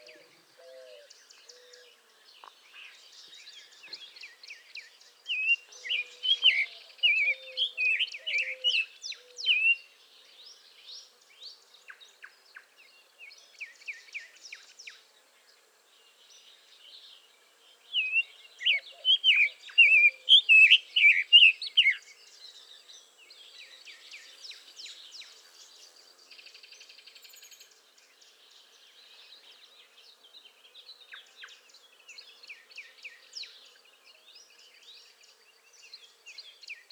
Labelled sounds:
Summer Tanager (Piranga rubra)
- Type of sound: song